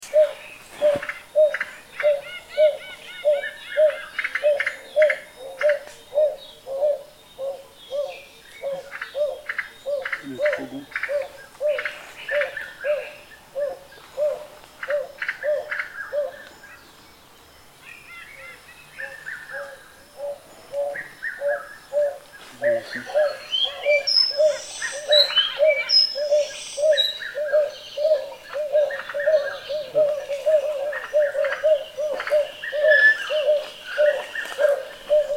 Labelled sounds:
Narina Trogon (Apaloderma narina)
- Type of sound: song
- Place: Dlinza Forest Nature Reserve, Kwazulu-Natal, South Africa
- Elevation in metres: 550
- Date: 2018-12-29 7:05
- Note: unknown background species